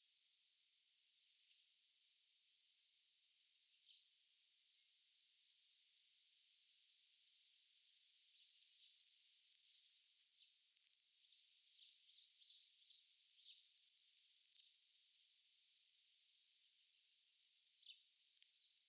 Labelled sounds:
White-crested Tyrannulet (Serpophaga subcristata)
- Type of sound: song